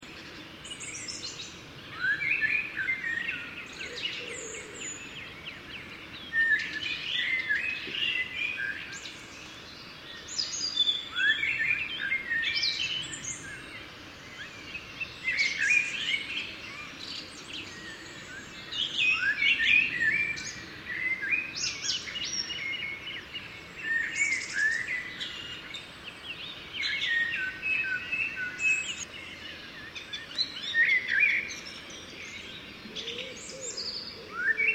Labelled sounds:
Common Blackbird (Turdus merula)
- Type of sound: song
- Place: Vaux-en-Bugey, Ain, Auvergne-Rhône-Alpes, France
- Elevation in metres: 600
- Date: 2018-04-09 08:00